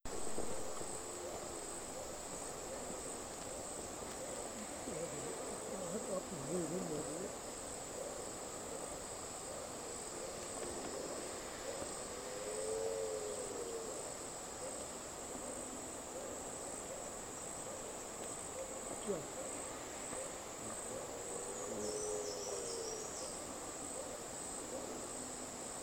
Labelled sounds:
White-breasted Ground Dove (Pampusana jobiensis)
- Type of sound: call
- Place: Garu, West New Britain Province, Papua New Guinea
- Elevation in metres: 30
- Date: 2015-07-16 09:30